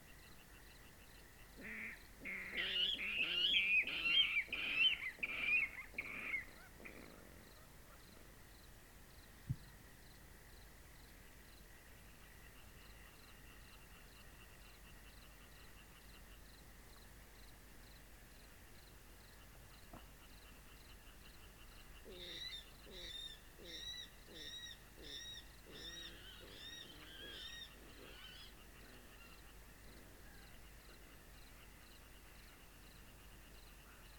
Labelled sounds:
Water Rail (Rallus aquaticus)
- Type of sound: call
- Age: adult
- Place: Saint-Quentin-en-Tourmont, Somme, Hauts-de-France, France
- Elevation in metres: 10
- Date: 2021-06-27 22:50